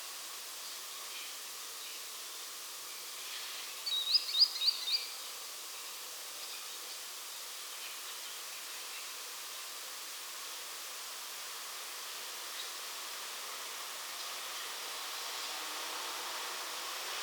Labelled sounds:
Green Sandpiper (Tringa ochropus)
- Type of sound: nocturnal flight call
- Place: Premià de Mar, Spain
- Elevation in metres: 0
- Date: 2021-09-16 23:30